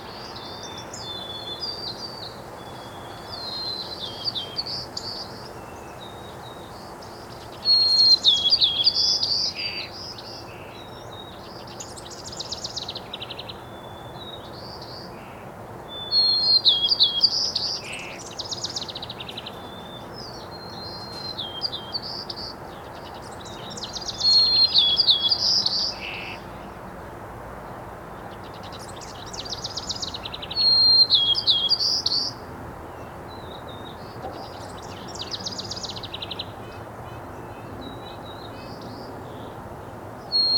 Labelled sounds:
White-crowned Sparrow (Zonotrichia leucophrys)
- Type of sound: song